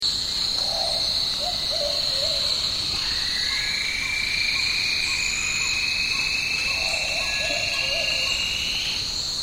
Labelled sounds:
Cinnamon-rumped Foliage-gleaner (Philydor pyrrhodes)
- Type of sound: song
- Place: Sachavacayoc Lodge, Tambopata, Peru
- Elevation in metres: 270
- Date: 2003-10-06 6:40